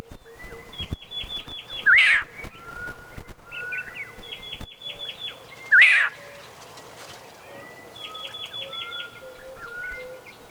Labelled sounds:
Black-headed Gonolek (Laniarius erythrogaster)
- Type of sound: call, song
- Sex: male
- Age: adult
- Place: Gem West (near Imbo), Rangwe, Homa Bay County, Kenya
- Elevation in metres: 1300
- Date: 2023-05-31 07:30